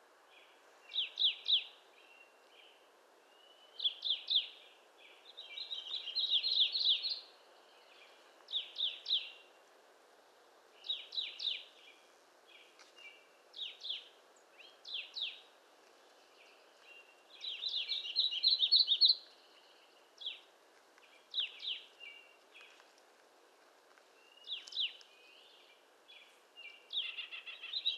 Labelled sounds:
Olive Warbler (Peucedramus taeniatus)